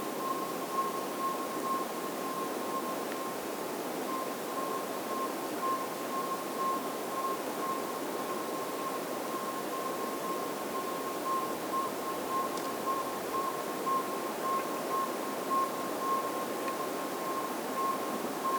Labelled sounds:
Northern Saw-whet Owl (Aegolius acadicus)
- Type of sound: song